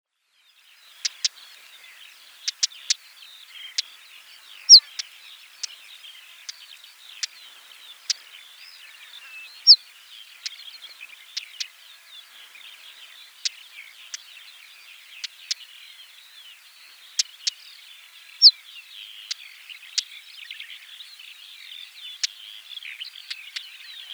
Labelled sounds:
Siberian Stonechat (Saxicola maurus)
- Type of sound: call
- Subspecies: maurus
- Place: Aqtubek, Akmola, Kazakhstan
- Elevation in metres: 300
- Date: 2013-06-12 10:31